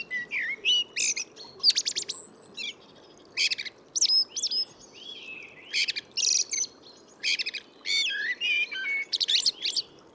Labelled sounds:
Common Blackbird (Turdus merula)